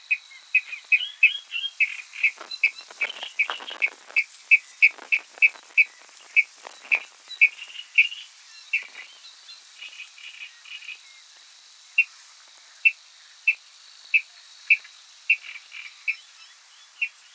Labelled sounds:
Water Rail (Rallus aquaticus)
- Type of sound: call
- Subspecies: aquaticus
- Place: Unteres Odertal (Nationalpark)--Heuzugwiesen, Germany
- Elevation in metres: 0
- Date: 2023-05-30 21:30